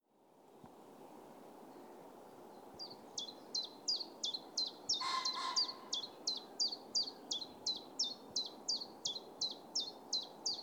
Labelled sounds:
Common Chiffchaff (Phylloscopus collybita)
- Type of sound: song
- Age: adult
- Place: Warszawa, Warszawa, mazowieckie, Poland
- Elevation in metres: 80
- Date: 2020-04-14 08:00
- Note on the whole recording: Riparian woodland. Singing form the tree top. 0 degrees Celsius. Phasianus colchicus 0:05